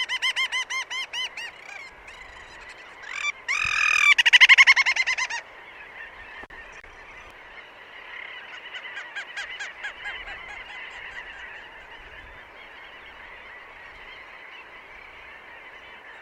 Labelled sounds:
Little Auk (Alle alle)